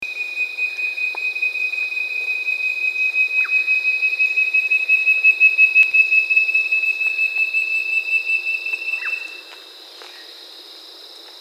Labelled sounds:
Moluccan Cuckoo (Cacomantis aeruginosus)
- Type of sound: song
- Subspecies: aeruginosus
- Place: Seram: Trans Seram Highway, top of pass, Indonesia
- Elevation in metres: 1200
- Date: 2012-08-24 08:00
- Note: The first part of this long version of the call unfortunately missing